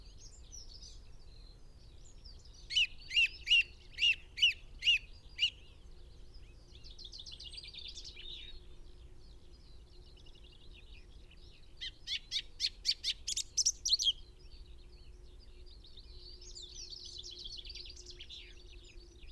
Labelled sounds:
Song Thrush (Turdus philomelos)
- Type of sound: song
- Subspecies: clarkei
- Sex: male
- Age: adult
- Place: Ryedale District (near Helperthorpe), North Yorkshire, England, United Kingdom
- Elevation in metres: 90
- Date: 2021-02-22 07:23